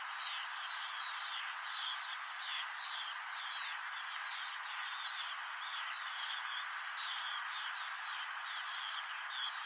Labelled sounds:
Whiskered Tern (Chlidonias hybrida)
- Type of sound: call, flight call
- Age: adult, juvenile
- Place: Brodski Stupnik, Općina Brodski Stupnik, Brodsko-posavska županija, Croatia
- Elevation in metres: 90
- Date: 2021-08-13 09:00
- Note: cca 100 birds foraging; HPF 1000Hz